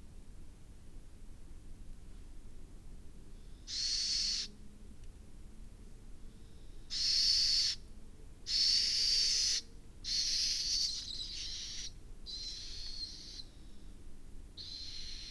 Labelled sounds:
Little Owl (Athene noctua)
- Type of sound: call